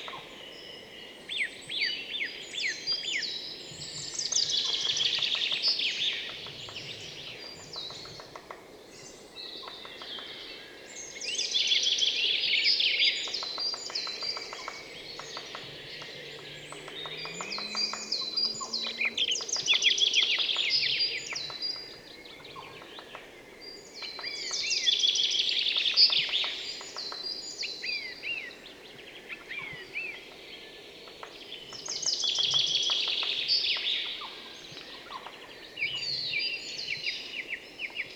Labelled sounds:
Eurasian Three-toed Woodpecker (Picoides tridactylus)
- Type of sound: drumming